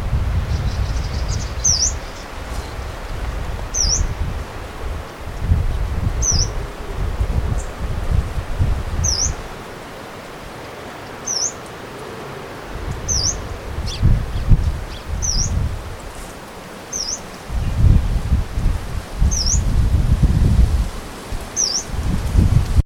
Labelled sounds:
Yellow-browed Warbler (Phylloscopus inornatus)
- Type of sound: call